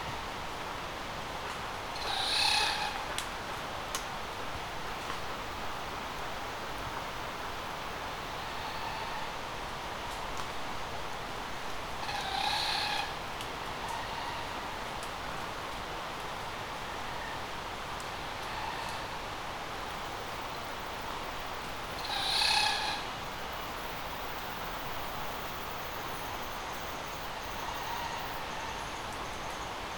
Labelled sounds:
African Broadbill (Smithornis capensis)